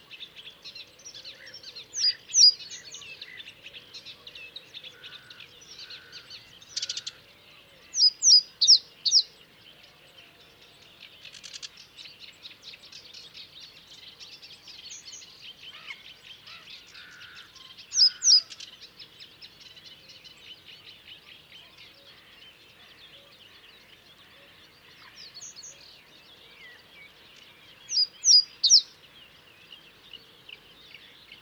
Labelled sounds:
Common Reed Bunting (Emberiza schoeniclus)
- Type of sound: song